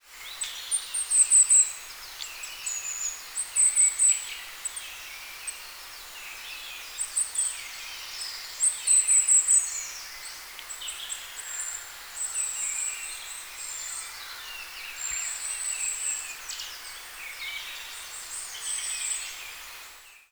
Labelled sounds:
Goldcrest (Regulus regulus)
- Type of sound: call
- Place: Northaw, Herts, United Kingdom
- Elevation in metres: 120
- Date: 2024-03-18 08:40